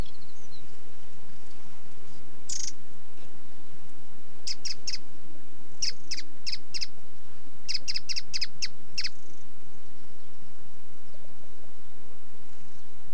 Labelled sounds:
Eurasian Wren (Troglodytes troglodytes)
- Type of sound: alarm call
- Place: Carne, Wexford, County Wexford, Ireland
- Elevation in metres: 0
- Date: 2022-08-05 07:00